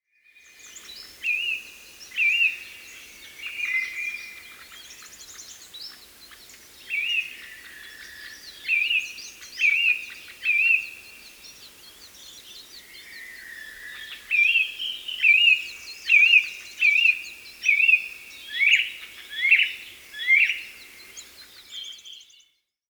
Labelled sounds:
White-collared Blackbird (Turdus albocinctus)
- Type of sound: song
- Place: Sindhupalchok (near Helambu), Bagmati, Central Region, Nepal
- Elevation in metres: 3500
- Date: 2013-03-25 09:00